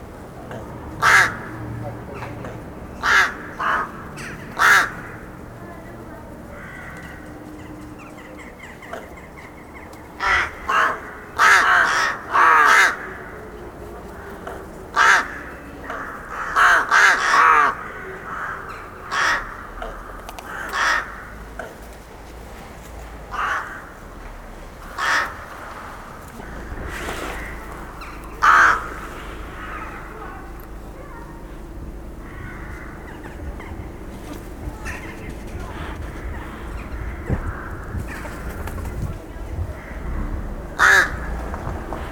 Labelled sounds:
Rook (Corvus frugilegus)
- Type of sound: call